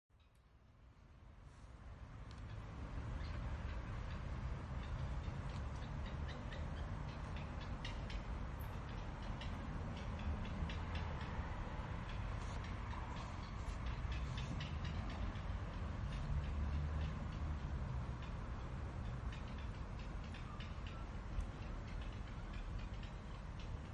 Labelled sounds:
Black-crowned Night Heron (Nycticorax nycticorax)
- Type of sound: drumming
- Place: Viña del Mar, Valparaiso, Región de Valparaíso, Chile
- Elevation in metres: 30
- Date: 2020-11-13 23:30
- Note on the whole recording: Huairavos que anidan todos los años en el mismo árbol tipo pitosporo, de unos 7-9 metros de altura. A veces salen al exterior de la copa y recorren los techos del jardín